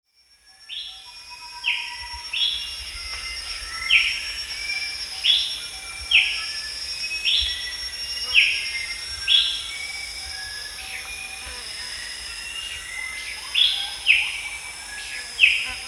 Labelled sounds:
Horsfield's Babbler (Malacocincla sepiaria)
- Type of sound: song
- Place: Danum Valley, Sabah, Borneo, Malaysia
- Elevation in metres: 240